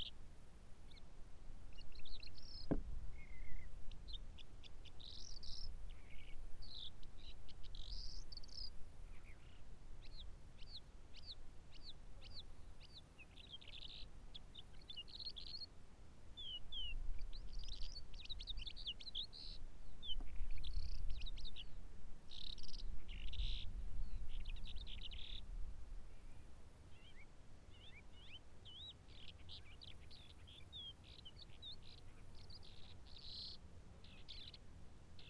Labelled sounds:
Mediterranean Short-toed Lark (Alaudala rufescens)